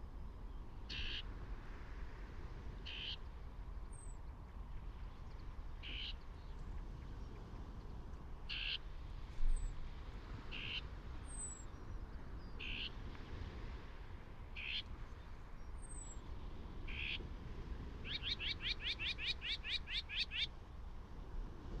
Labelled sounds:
Common Whitethroat (Curruca communis)